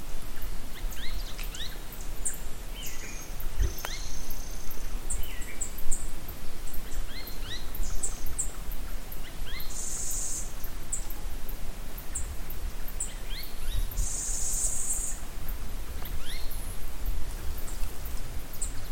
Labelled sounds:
Azara's Spinetail (Synallaxis azarae)
- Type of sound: call
- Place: San Andrés de Cuerquía, Antioquia, Colombia
- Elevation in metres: 2600
- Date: 2016-04-19 16:00
- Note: One pair was seen and heard on forest edge of montane forest undergrown. Recording distance was 15 meters. The cut was amplified (4 db)